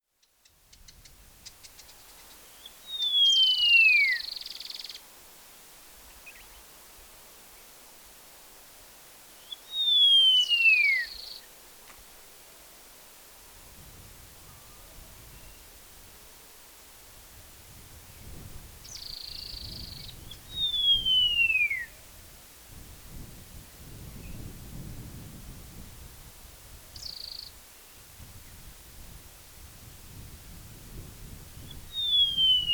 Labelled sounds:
Karoo Long-billed Lark (Certhilauda subcoronata)
- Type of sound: song
- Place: Spitzkoppe, Namibia
- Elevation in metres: 1100
- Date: 2018-11-01 09:30